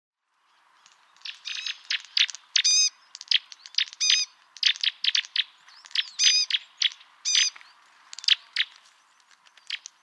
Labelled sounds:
Grey-backed Camaroptera (Camaroptera brevicaudata)
- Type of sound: song
- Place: Jemma Valley, Ethiopia
- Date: 2015-12-01 16:00